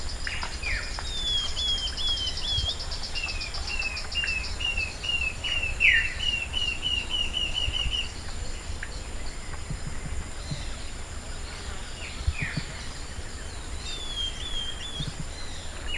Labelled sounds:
Chestnut-crowned Becard (Pachyramphus castaneus)
- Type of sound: call
- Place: Itapiranga, Amazonas, Brazil
- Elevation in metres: 10
- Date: 2017-02-23 07:30